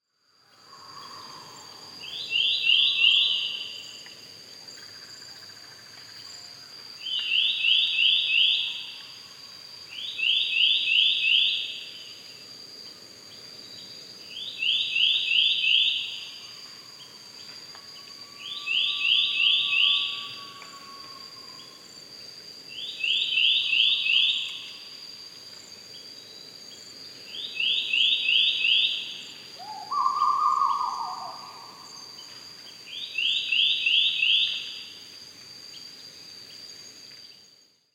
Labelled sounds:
Pale-blue Monarch (Hypothymis puella)
- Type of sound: song
- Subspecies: puella
- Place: Sulawesi: Tangkoko lowlands, Indonesia
- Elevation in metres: 30
- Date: 2018-05-05 05:00